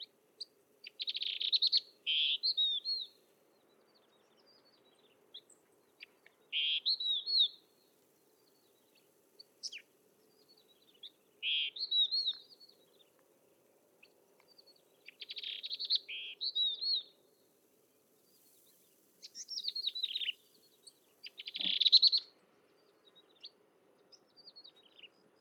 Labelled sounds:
Vinous-throated Parrotbill (Sinosuthora webbiana)
- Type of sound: call
- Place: Tai Mo Shan, Hong Kong, China
- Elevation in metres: 800
- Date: 2008-03-24 09:30